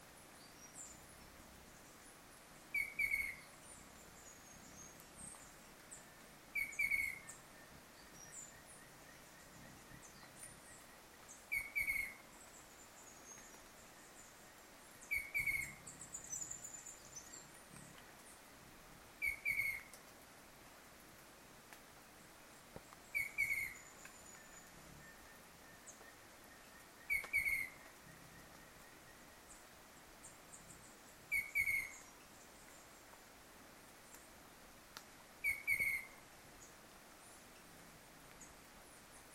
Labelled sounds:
Equatorial Antpitta (Grallaria saturata)
- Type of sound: song
- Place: Reserva Yanacocha, Volcan Pichincha, Pichincha, Ecuador
- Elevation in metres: 3530
- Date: 2011-03-19 07:41
- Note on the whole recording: After playback (of short song). Distance to mic. 4m, seen to 2m